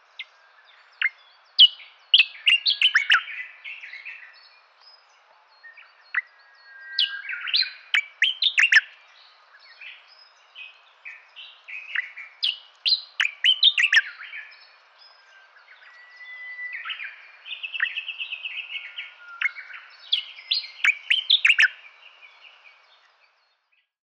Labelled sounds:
Sakhalin Grasshopper Warbler (Helopsaltes amnicola)
- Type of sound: song